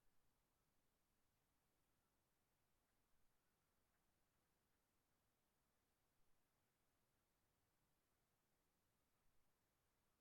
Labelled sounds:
Manx Shearwater (Puffinus puffinus)